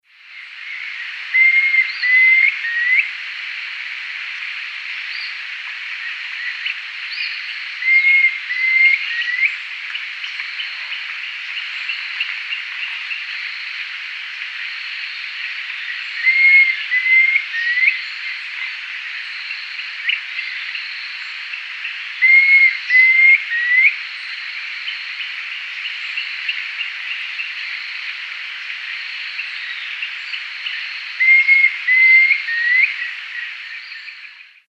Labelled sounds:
Planalto Tyrannulet (Phyllomyias fasciatus)
- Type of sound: song
- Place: PN Itatiaia-Hotel Simon, Rio de Janeiro, Brazil
- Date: 2004-02-19